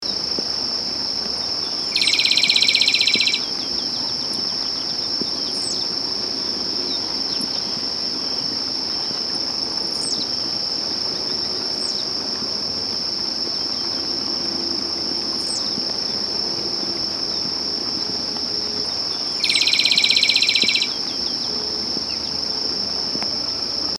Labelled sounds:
Unicolored Blackbird (Agelasticus cyanopus)
- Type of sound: song
- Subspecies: atroolivaceus
- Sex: female
- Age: adult
- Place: Canas, State of São Paulo, Brazil
- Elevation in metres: 500
- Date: 2022-01-02 07:00